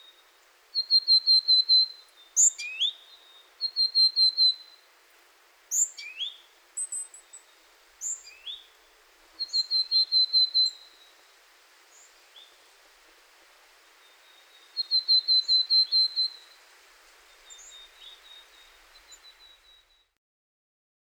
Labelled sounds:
Willow Tit (Poecile montanus)
- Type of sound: song